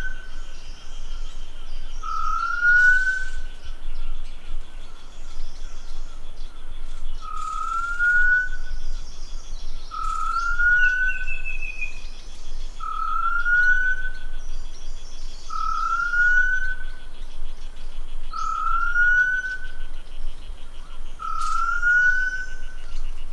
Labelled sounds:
Chestnut-breasted Partridge (Arborophila mandellii)
- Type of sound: call